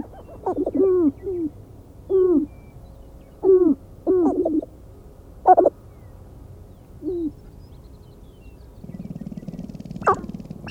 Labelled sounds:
Sharp-tailed Grouse (Tympanuchus phasianellus)